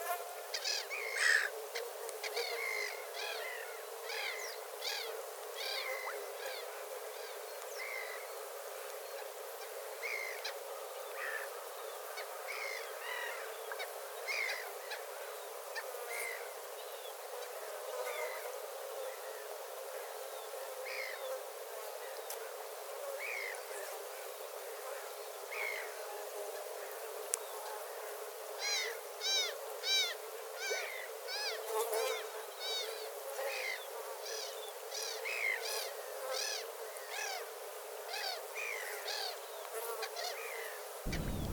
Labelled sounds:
Black-headed Gull (Chroicocephalus ridibundus)